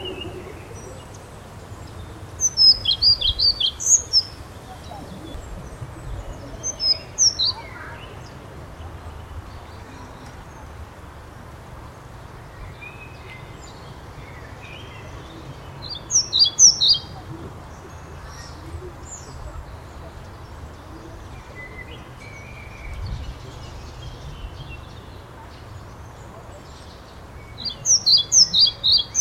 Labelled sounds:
European Pied Flycatcher (Ficedula hypoleuca)
- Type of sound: song